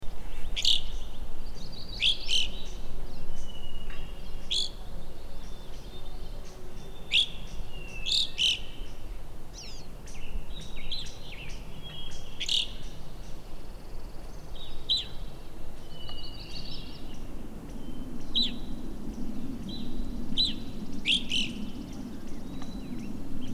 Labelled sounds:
Evening Grosbeak (Hesperiphona vespertina)
- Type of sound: call
- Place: Stoner Mesa, San Juan NF, Dolores County, Colorado, United States
- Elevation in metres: 3100
- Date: 2016-06-24 14:00
- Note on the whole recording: Contact calls between birds in canopy of spruce-fir forest by trailhead